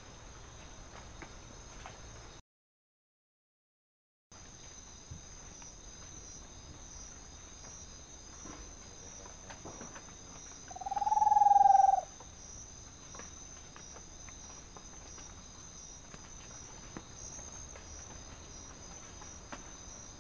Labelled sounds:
Choco Screech Owl (Megascops centralis)